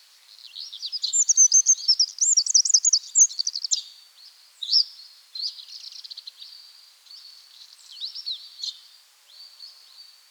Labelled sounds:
Eurasian Wren (Troglodytes troglodytes)
- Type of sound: song
- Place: Parque Nacional de Monfragüe (near Torrejón el Rubio), Cáceres, Extremadura, Spain
- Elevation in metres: 260
- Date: 2018-07-01 07:00